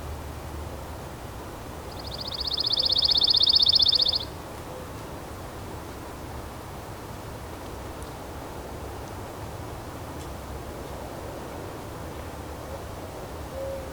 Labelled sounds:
Pine Warbler (Setophaga pinus)
- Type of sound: song